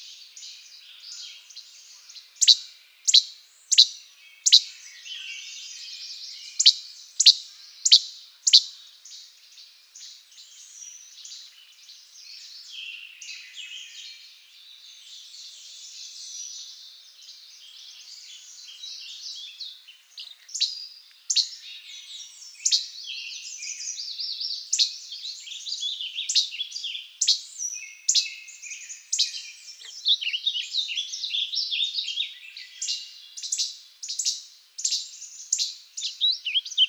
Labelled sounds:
Least Flycatcher (Empidonax minimus)
- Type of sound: song